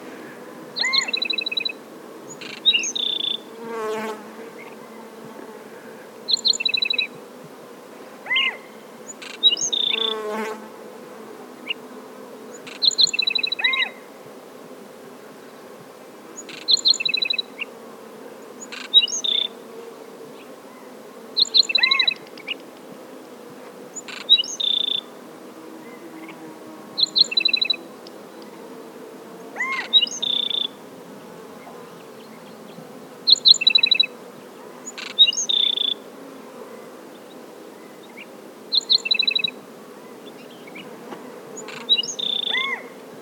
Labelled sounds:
Black-throated Sparrow (Amphispiza bilineata)
- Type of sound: call
- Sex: male
- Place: Bob's Gap, Los Angeles County, California, United States
- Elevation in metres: 1200
- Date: 2020-04-26 09:08
- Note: Recorded in Joshua tree-juniper woodland.. Equipment: Sony PCM-M10 recorder, Sennheiser ME62 microphone, and a Telinga 22 inch parabola hand-held